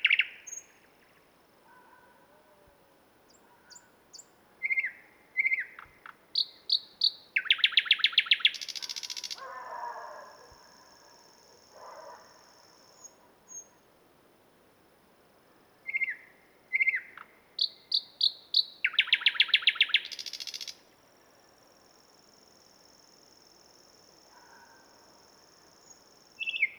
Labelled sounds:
Thrush Nightingale (Luscinia luscinia)
- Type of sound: song